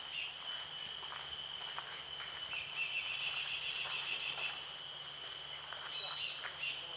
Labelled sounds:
Cinereous Bulbul (Hemixos cinereus)
- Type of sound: call
- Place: singapore pulau ubin, Singapore
- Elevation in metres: 0
- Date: 2023-04-23 11:13